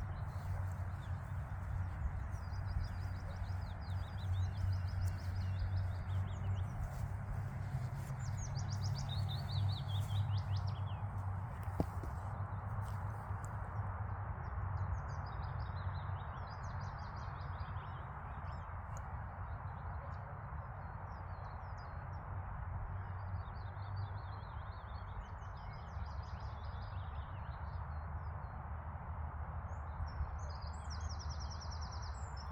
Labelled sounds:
Willow Warbler (Phylloscopus trochilus)
- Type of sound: song